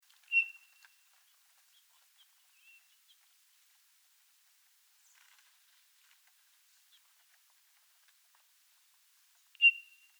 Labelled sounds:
Townsend's Solitaire (Myadestes townsendi)
- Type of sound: call
- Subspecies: townsendi
- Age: adult
- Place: Silver Creek, Cave Creek Canyon, Cochise County, Arizona, United States
- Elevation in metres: 1500
- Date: 2020-11-26 08:16
- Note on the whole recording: wintering bird, one of several in junipers